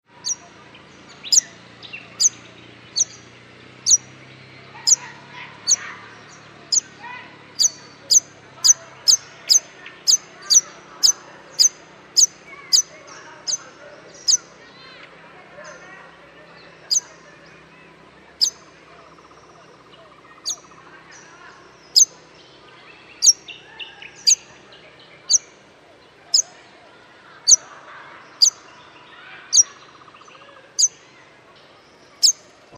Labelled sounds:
Short-tailed Starling (Aplonis minor)
- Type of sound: call
- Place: Bali Botanical Gardens, Bali, Indonesia
- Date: 2009-07-10